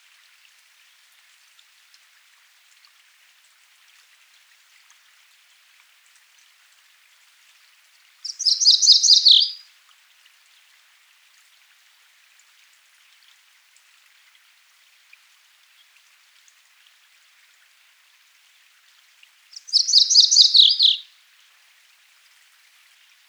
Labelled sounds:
MacGillivray's Warbler (Geothlypis tolmiei)
- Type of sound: song